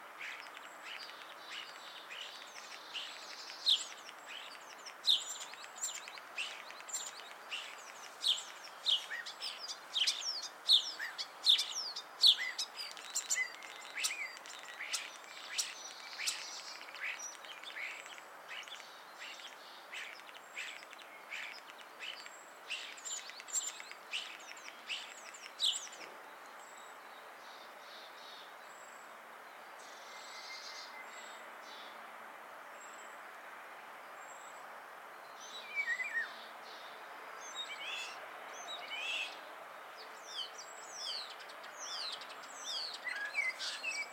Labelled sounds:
Common Starling (Sturnus vulgaris)
- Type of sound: song
- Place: Kudowa-Zdrój, kłodzki, Województwo dolnośląskie, Poland
- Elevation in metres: 360
- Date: 2023-03-30 12:10